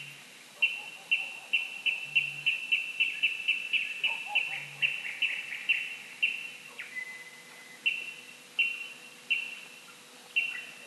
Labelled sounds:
Water Rail (Rallus aquaticus)
- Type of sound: song